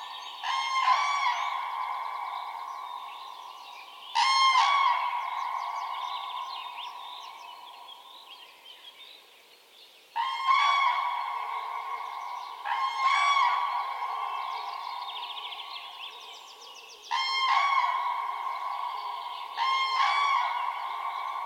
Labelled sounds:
Common Crane (Grus grus)
- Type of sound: song